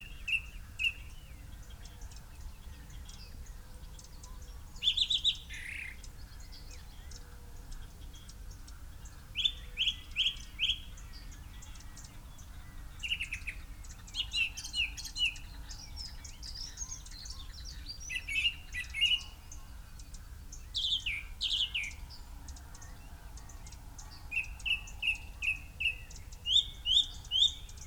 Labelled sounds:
Song Thrush (Turdus philomelos)
- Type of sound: song
- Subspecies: clarkei
- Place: Ryedale District, (near Helperthorpe), North Yorkshire, England, United Kingdom
- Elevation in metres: 80
- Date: 0202-03-24 05:39